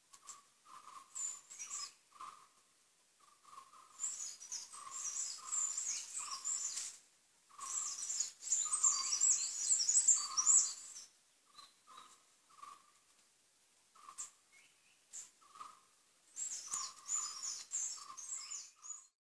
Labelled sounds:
Crimson-backed Sunbird (Leptocoma minima)
- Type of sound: song